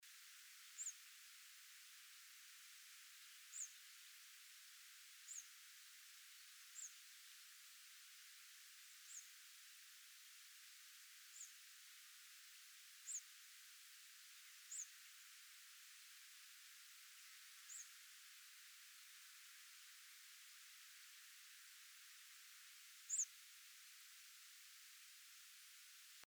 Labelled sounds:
Hawfinch (Coccothraustes coccothraustes)
- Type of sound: call, flight call
- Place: Mookerhei, Mook en Middelaar, Limburg, Netherlands
- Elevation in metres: 40
- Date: 2018-08-21 11:30